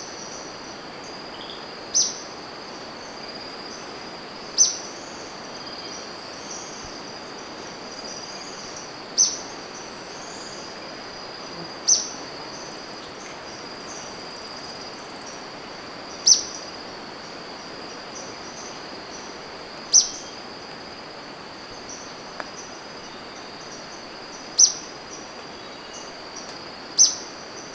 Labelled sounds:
Ornate Flycatcher (Myiotriccus ornatus)
- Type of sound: song